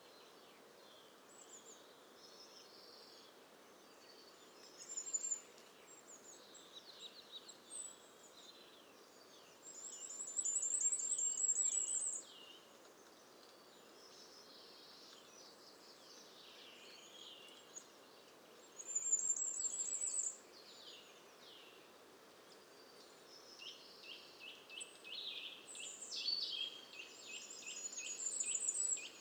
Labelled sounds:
Common Firecrest (Regulus ignicapilla)
- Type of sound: song